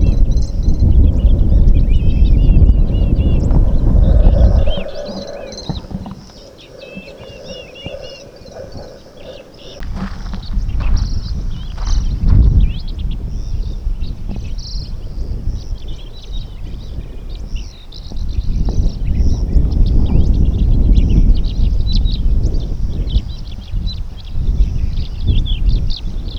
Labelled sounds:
Melodious Lark (Mirafra cheniana)